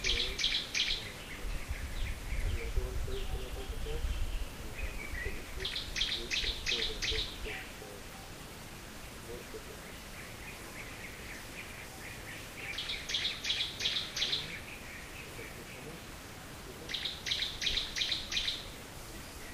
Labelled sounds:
Grey-backed Camaroptera (Camaroptera brevicaudata)
- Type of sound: call